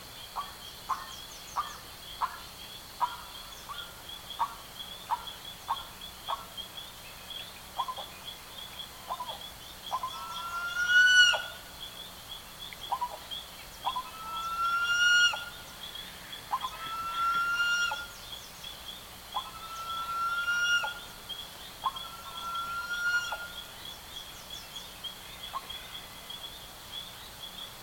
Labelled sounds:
Cauca Guan (Penelope perspicax)
- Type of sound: song